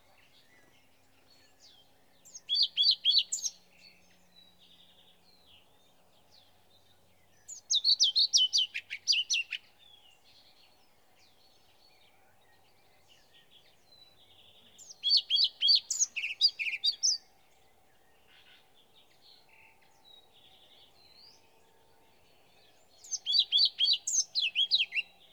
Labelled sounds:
European Pied Flycatcher (Ficedula hypoleuca)
- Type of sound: song